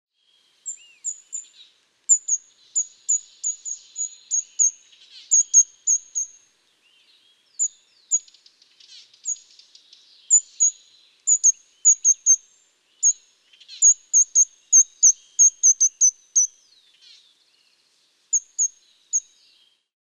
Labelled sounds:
Thorn-tailed Rayadito (Aphrastura spinicauda)
- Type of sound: call
- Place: Termas de Chillan, VIII Región, Chile
- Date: 2018-12-02 08:00